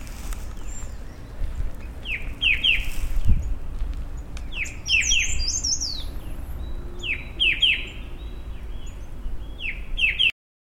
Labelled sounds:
Himalayan Shrike-babbler (Pteruthius ripleyi)